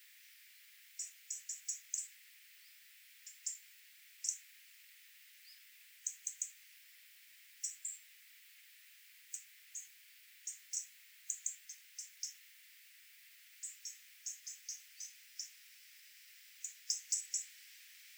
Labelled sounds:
European Robin (Erithacus rubecula)
- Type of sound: call